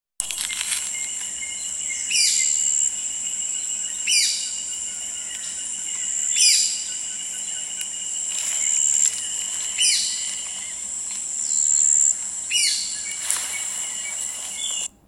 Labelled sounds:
Naked-faced Barbet (Gymnobucco calvus)
- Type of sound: alarm call
- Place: Parc National de la Forêt du Banco, Abidjan, Ivory Coast
- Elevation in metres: 30
- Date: 2020-06-28 09:00